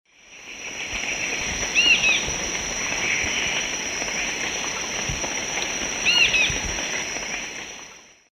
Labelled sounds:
Amazonian Streaked Antwren (Myrmotherula multostriata)
- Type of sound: call
- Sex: female
- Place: Sucumbíos: Imuyacocha (Lagartococha), Ecuador
- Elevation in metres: 190